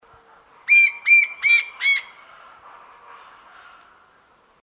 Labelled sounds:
Cream-colored Woodpecker (Celeus flavus)
- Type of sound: song
- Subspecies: flavus
- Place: Pousada Piuval, Transpantaneira km 12, MT, Brazil
- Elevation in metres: 120
- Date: 2008-09-29 06:00